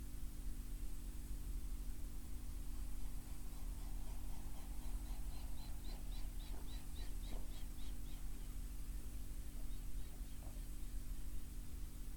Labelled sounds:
Mute Swan (Cygnus olor)
- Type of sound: nocturnal flight call
- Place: Flamborough, East Riding of Yorkshire, England, United Kingdom
- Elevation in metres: 50
- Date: 2021-04-18 23:45